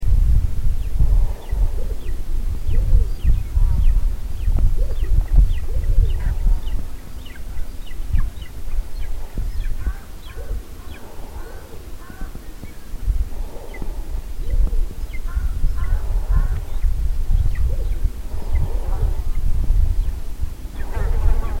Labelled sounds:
Verreaux's Eagle (Aquila verreauxii)
- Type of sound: begging call
- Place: Graaff-Reinet, Western District, Eastern Cape, South Africa
- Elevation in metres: 1300
- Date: 2016-08-24 16:30
- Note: Chick begging from parent